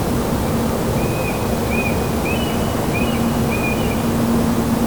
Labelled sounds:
Eurasian Stone-curlew (Burhinus oedicnemus)
- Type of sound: nocturnal flight call
- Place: Massena (near Villeneuve-d'Ascq), Nord, Hauts-de-France, France
- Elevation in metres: 30
- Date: 2022-05-05 22:59